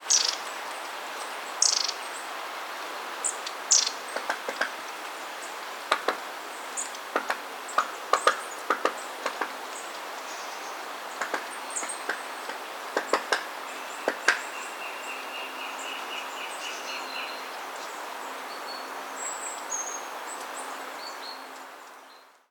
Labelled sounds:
Long-tailed Tit (Aegithalos caudatus)
- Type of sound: call
- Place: Vartiokylänlahti, Helsinki, Uusimaa, Finland
- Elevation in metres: 10
- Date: 2020-10-01 12:00